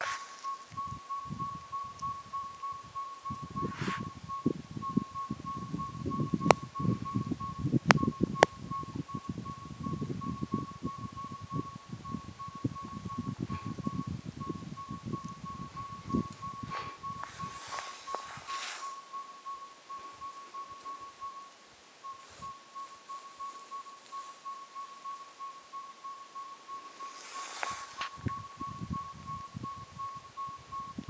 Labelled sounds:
Northern Saw-whet Owl (Aegolius acadicus)
- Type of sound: call
- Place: Sandia Park, Bernalillo County, New Mexico, United States
- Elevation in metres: 2300
- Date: 2016-02-24 18:30
- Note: Recording filtered (high-, and low-pass)